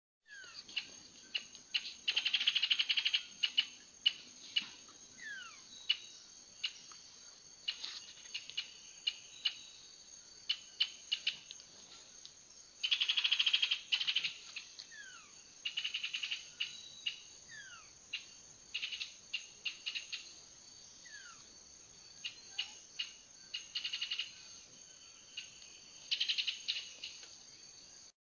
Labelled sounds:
Fasciated Antshrike (Cymbilaimus lineatus)
- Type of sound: alarm call, call
- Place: Puerto Asís, Putumayo, Colombia
- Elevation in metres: 280
- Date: 2018-05-05 15:00